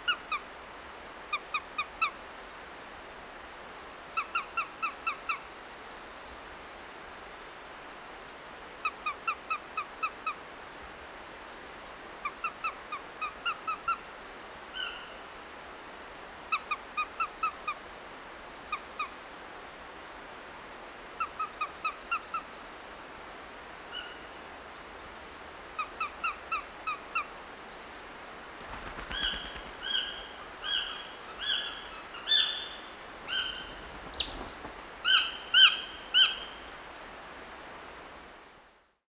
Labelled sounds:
Eurasian Sparrowhawk (Accipiter nisus)
- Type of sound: call